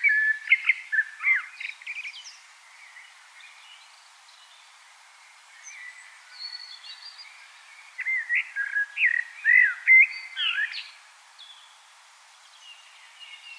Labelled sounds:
Common Blackbird (Turdus merula)
- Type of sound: song